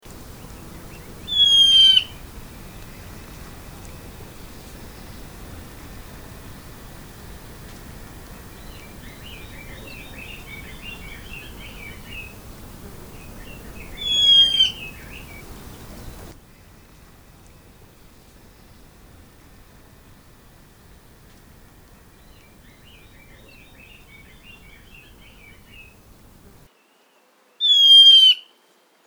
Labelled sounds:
White-throated Laughingthrush (Pterorhinus albogularis)
- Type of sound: call
- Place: Laojunshan NP, Yibin, Sichuan, China
- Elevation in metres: 1450
- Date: 2013-05-22 06:56